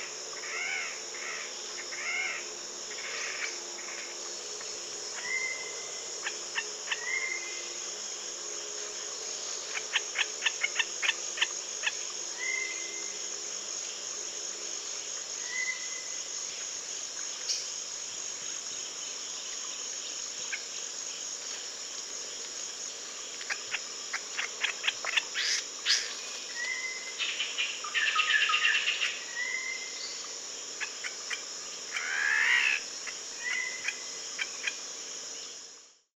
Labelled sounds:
Raffles's Malkoha (Rhinortha chlorophaea)
- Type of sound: call